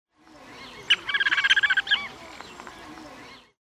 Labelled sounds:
Marsh Sandpiper (Tringa stagnatilis)